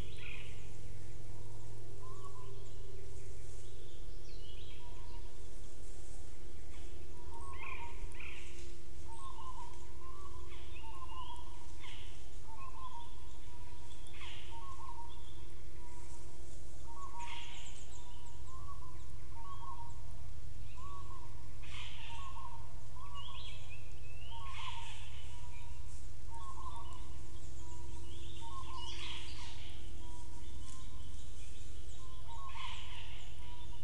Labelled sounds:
Australian Owlet-nightjar (Aegotheles cristatus)
- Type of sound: call